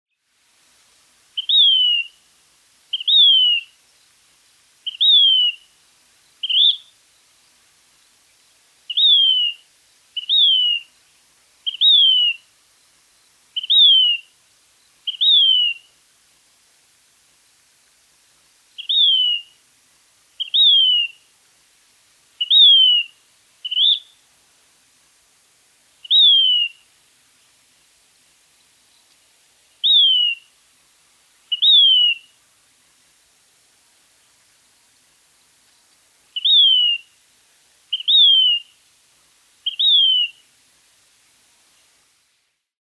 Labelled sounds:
Say's Phoebe (Sayornis saya)
- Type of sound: call
- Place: Peachtree Rd, Monterey County, California, United States
- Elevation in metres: 440
- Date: 2022-04-06 08:04